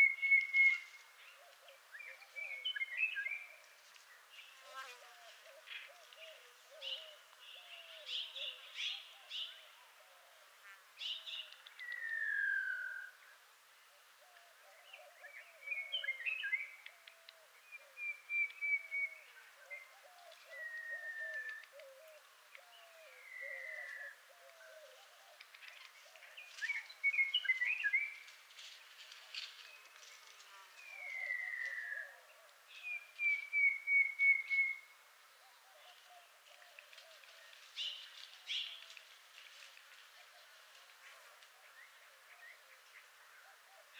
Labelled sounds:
Montezuma Quail (Cyrtonyx montezumae)
- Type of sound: duet